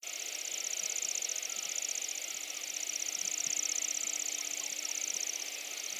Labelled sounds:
Lanceolated Warbler (Locustella lanceolata)
- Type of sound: song
- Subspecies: hendersonii
- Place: Kiritappu Wetland, Akkeshi-gun, Hokkaido Prefecture, Japan
- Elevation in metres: 0
- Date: 2019-06-21 15:45